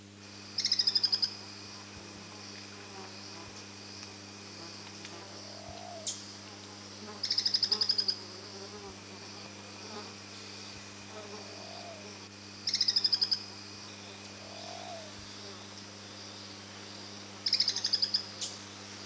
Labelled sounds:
Swallow-winged Puffbird (Chelidoptera tenebrosa)
- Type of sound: call
- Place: Cocha Cashu Biological Station, Manu National Park, Peru
- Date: 2001-09-22
- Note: series of high-picthed alarm calls. Habitat: Evergreen lowland forest, Flood plain forest. Ref: CC10A294